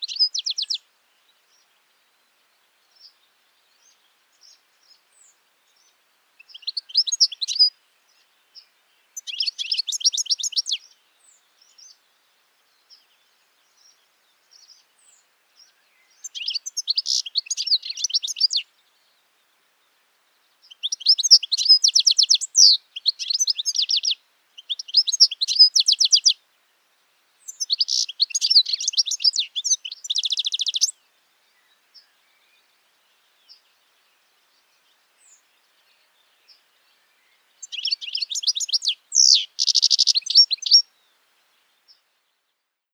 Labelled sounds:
European Goldfinch (Carduelis carduelis)
- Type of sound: song